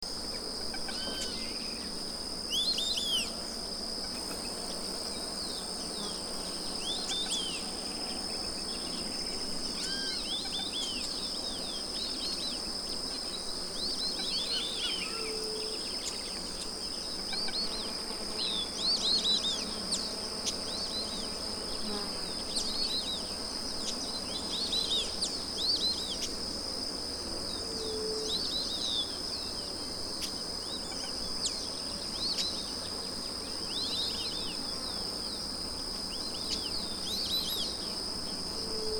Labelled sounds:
White-faced Whistling Duck (Dendrocygna viduata)
- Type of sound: flight call
- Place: Piracicaba, São Paulo, Brazil
- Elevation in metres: 500
- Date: 2016-11-29 08:30
- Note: FCF1960 - Fonoteca Casa da Floresta